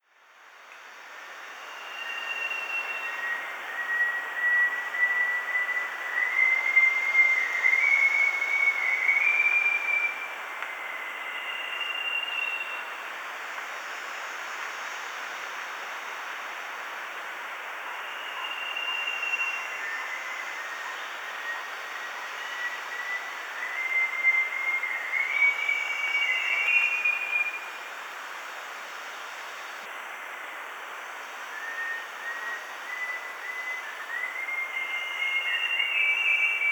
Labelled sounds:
Banded Bay Cuckoo (Cacomantis sonneratii)
- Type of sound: song
- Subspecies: sonneratii
- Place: Doi Inthanon National Park, KM 37.5, Thailand
- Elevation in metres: 1700
- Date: 2021-03-26 11:28
- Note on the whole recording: Probably the same individual as XC639680